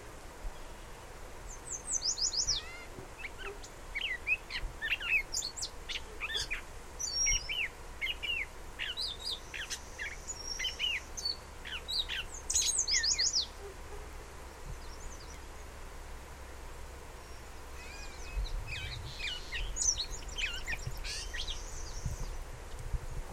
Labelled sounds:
Grey Catbird (Dumetella carolinensis)
- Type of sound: song